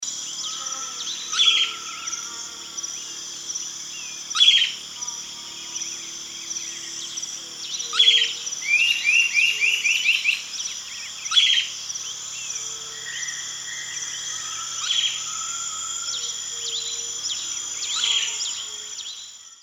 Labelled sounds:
Boat-billed Flycatcher (Megarynchus pitangua)
- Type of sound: dawn song
- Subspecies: pitangua
- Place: Aquidauana, MS. Road to Barra Mansa, Brazil
- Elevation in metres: 174
- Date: 2000-01-12 06:09
- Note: Cerrado, dry but subject to seasonal flooding